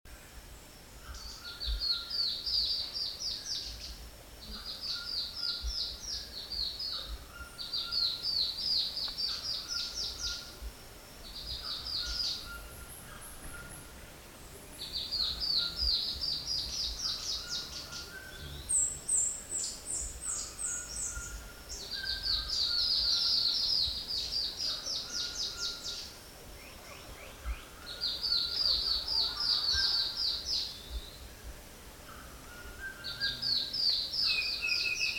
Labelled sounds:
Black-throated Antbird (Myrmophylax atrothorax)
- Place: PNN Chiribiquete, cunaré- Amú, Colombia
- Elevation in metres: 350
- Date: 2001-01-02